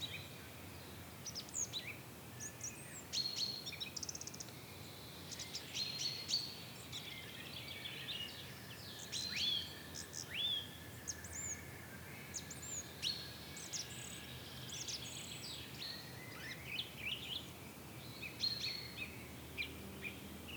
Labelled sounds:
Song Thrush (Turdus philomelos)
- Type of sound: song